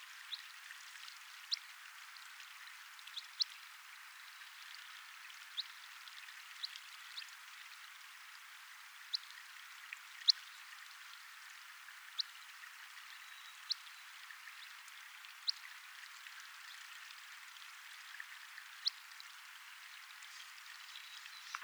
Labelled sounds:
American Dusky Flycatcher (Empidonax oberholseri)
- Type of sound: call